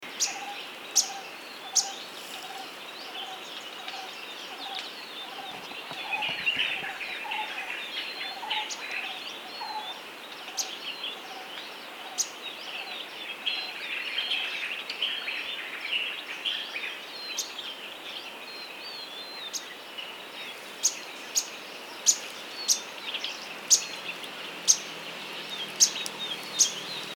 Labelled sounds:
Thick-billed Flowerpecker (Dicaeum agile)
- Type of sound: call
- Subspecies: agile
- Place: Chinnar Wildlife Sanctuary area, Idukki, Kerala, India
- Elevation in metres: 750
- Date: 2016-02-06 07:27